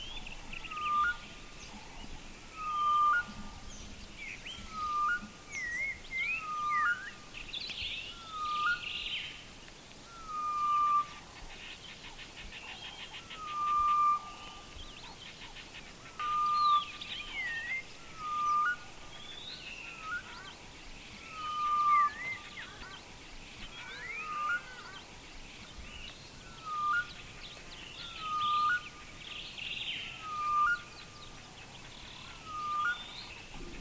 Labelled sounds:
Grey-headed Bushshrike (Malaconotus blanchoti)
- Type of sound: call
- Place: Grahamstown, Western District, Eastern Cape, South Africa
- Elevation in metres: 380
- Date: 2016-04-03 09:00
- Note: Bird seen and heard singing across a small valley in the early morning in late summer